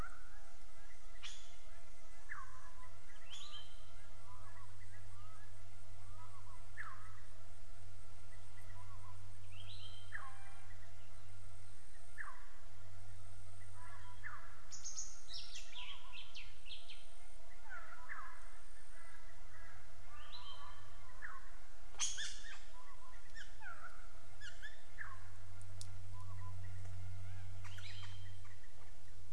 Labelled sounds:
Northern Rosella (Platycercus venustus)
- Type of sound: call
- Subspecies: venustus
- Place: K10, Kakadu, West Arnhem Shire, Northern Territory, Australia
- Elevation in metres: 40
- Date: 2018-05-02 06:50
- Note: At 1:10 and 21:70 and near end, a few sets of notes